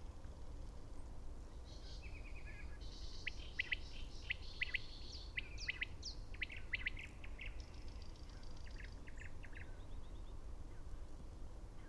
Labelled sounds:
Common Quail (Coturnix coturnix)
- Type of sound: song